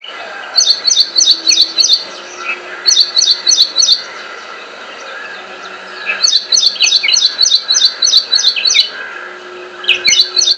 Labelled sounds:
Ashy Prinia (Prinia socialis)
- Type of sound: call, song
- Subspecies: socialis
- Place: Mumbai, Mumbai, Maharashtra, India
- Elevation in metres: 0
- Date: 2014-04-18 17:30